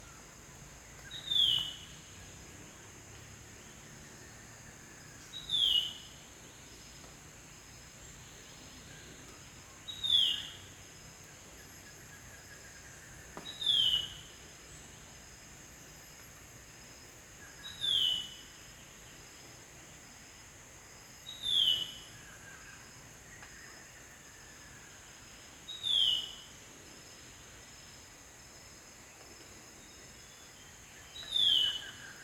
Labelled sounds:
Rufous-winged Philentoma (Philentoma pyrhoptera)
- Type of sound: song
- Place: Village Road near Krung Ching, Khao Luang National Park, Thailand
- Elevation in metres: 120
- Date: 2022-03-29 08:00